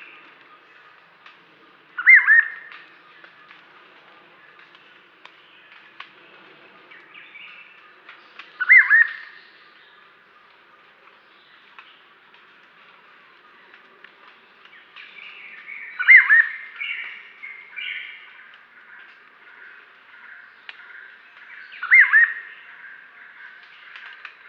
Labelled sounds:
Bar-bellied Pitta (Hydrornis elliotii)
- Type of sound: song